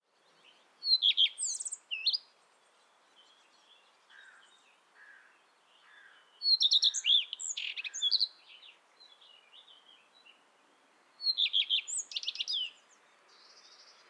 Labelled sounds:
Common Redstart (Phoenicurus phoenicurus)
- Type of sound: song
- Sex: male
- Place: Frankfurt am Main, Darmstadt, Hessen, Germany
- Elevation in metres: 170
- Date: 2021-05-01 08:00